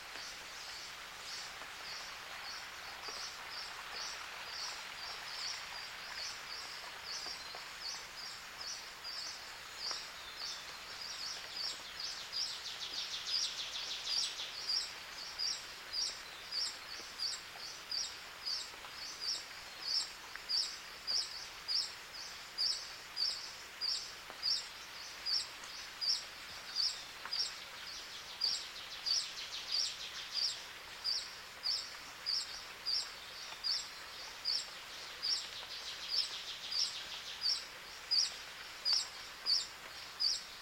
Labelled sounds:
Long-billed Hermit (Phaethornis longirostris)
- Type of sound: song, lek
- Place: Reserva Natural Cañon del Río Claro “ El Refugio”, Antioquia, Colombia
- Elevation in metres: 350
- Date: 2009-10-24 09:35